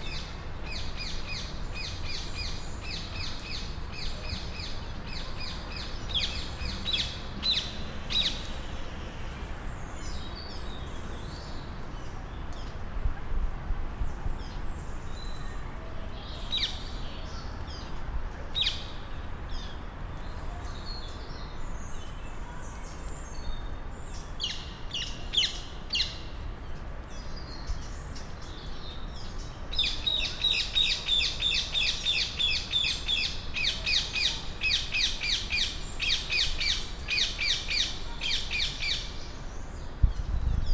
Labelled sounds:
Rose-ringed Parakeet (Psittacula krameri)
- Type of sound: call